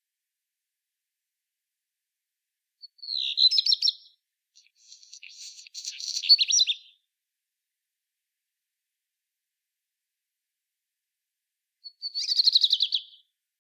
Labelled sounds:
Black Redstart (Phoenicurus ochruros)
- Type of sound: song